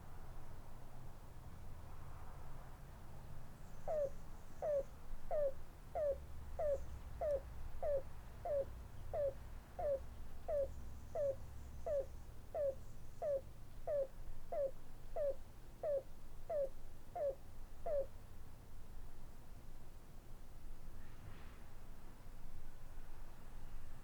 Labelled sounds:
Yellow-billed Cuckoo (Coccyzus americanus)
- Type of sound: call